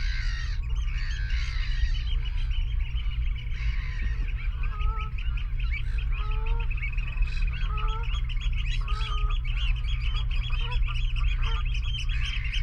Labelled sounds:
Black-headed Gull (Chroicocephalus ridibundus)
- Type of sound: call